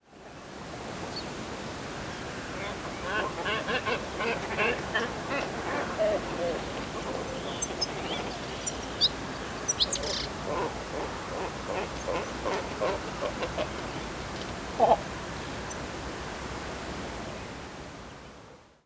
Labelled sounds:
Great Cormorant (Phalacrocorax carbo)
- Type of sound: flight call
- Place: Santa Maria (near Tavira), Tavira, Faro, Portugal
- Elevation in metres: 0
- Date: 2020-01-10 17:22